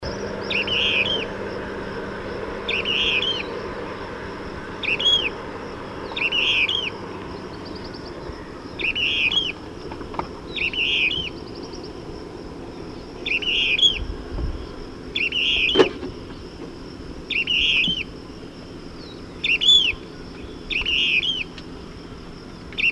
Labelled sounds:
Yellow-bellied Elaenia (Elaenia flavogaster)
- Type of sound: dawn song
- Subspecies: semipagana
- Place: Los Ríos: 15 km S Quevedo, Ecuador
- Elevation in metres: 55
- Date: 1991-11-17 05:50